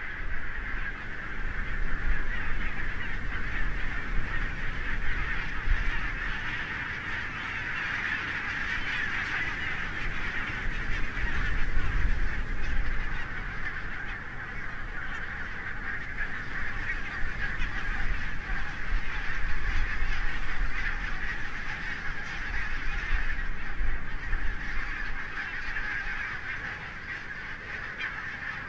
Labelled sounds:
Barnacle Goose (Branta leucopsis)